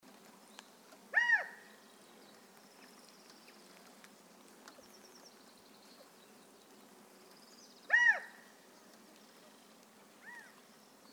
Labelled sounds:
California Quail (Callipepla californica)
- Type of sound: call
- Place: Pinnacles National Park, San Benito County, California, United States
- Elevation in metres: 480
- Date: 2019-05-20 14:00